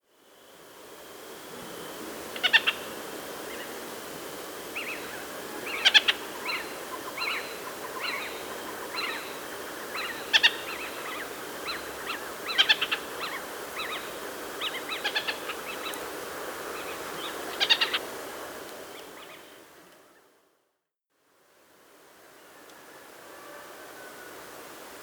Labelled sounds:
Little Owl (Athene noctua)
- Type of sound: call
- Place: Avesa, Verona, Veneto, Italy
- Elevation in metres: 100
- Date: 2016-09-03 06:30